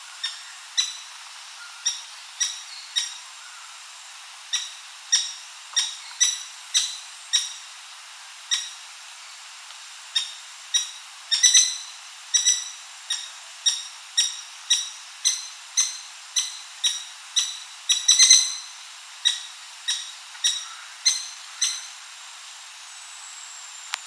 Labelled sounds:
Maroon Woodpecker (Blythipicus rubiginosus)
- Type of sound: call
- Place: Bukit Fraser, Raub, Pahang, Malaysia
- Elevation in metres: 1300
- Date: 2022-12-10 14:30